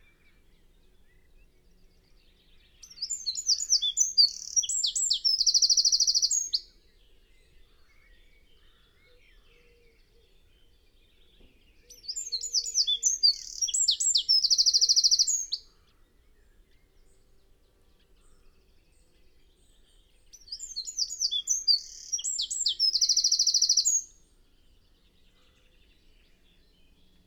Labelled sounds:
Eurasian Wren (Troglodytes troglodytes)
- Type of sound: song